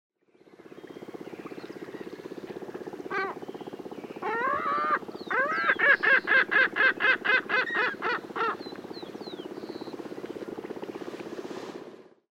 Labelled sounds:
Kelp Gull (Larus dominicanus)
- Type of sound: call
- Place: Estero Caulin, Chiloé, X Región, Chile
- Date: 2018-12-05 12:00